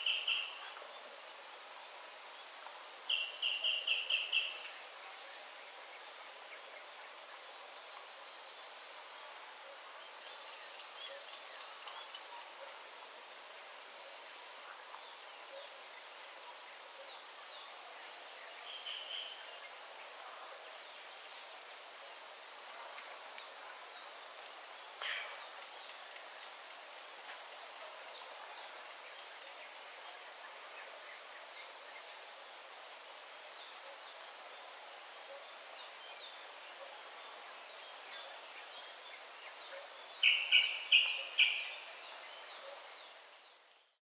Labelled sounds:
Yellow-whiskered Greenbul (Eurillas latirostris)
- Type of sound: call